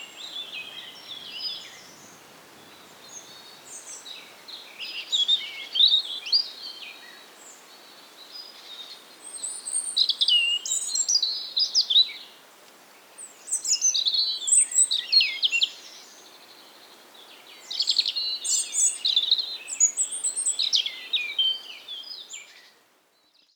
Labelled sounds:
European Robin (Erithacus rubecula)
- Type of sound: song